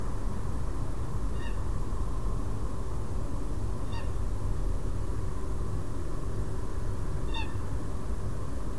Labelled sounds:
Eurasian Coot (Fulica atra)
- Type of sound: flight call, nocturnal flight call
- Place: Great Britain (near Hunmanby), North Yorkshire, England, United Kingdom
- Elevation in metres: 60
- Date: 2021-02-17 19:43